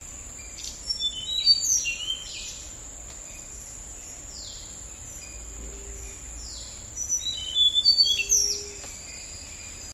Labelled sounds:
Tickell's Blue Flycatcher (Cyornis tickelliae)
- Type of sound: song
- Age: adult
- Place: Baduraliya Bus Stand (near Kamburawala), Kalutara, Western Province, Sri Lanka
- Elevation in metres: 30
- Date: 2020-04-26 09:30